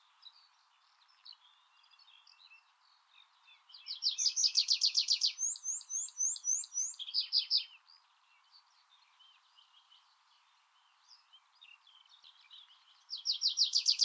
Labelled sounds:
Tree Pipit (Anthus trivialis)
- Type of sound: song
- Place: Dahme-Spreewald (near Heidesee), Brandenburg, Germany
- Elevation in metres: 40
- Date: 2020-04-15 07:37